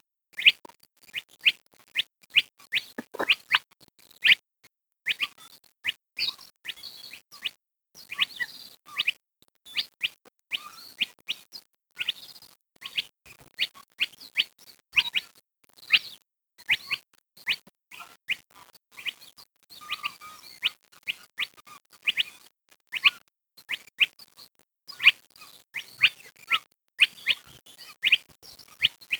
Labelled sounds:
Spotted Crake (Porzana porzana)
- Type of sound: song
- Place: Isternäset - besöksplats i Vattenriket, Kristianstad Municipality, Skåne län, Sweden
- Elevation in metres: 0
- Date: 2020-04-26 04:02
- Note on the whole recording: Recorded with a Nokia 8 mobile phone in WAW format. Normalized and high-pass filter 350 Hz applied